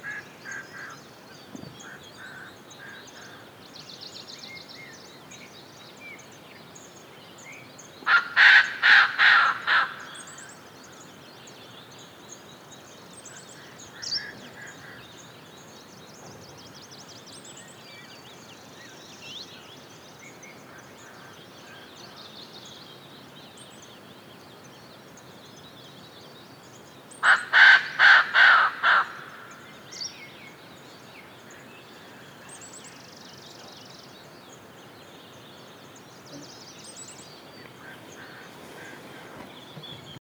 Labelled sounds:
Koklass Pheasant (Pucrasia macrolopha)
- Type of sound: song